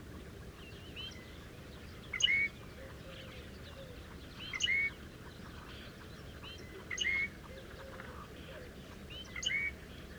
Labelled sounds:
Iberian Grey Shrike (Lanius meridionalis)
- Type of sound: call
- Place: Vega de Toledo (near La Puebla de Montalbán), Toledo, Castile-La Mancha, Spain
- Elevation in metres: 480
- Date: 2024-01-23 17:00